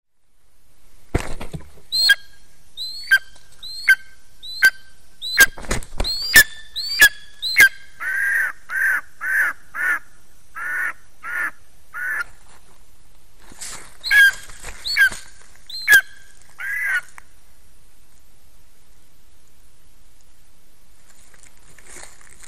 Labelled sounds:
Lesser Spotted Eagle (Clanga pomarina)
- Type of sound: alarm call, call
- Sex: female
- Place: Madonas novads, Vidzeme, Latvia
- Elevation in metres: 100
- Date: 2015-04-24 21:24
- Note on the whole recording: Breeding female in the almost dark repeatedly attacked by Tawny owl. The first attack occurred 45 secs earlier, on which the female not audibly reacted. Because of the long silent interval this part omitted. Tawny owl only seen. A similar attack two nights later on XC393709 Recorded from webcam Lesser spotted eagle (Mazais erglis) 2 Madonas novads, Vidzeme, Latvia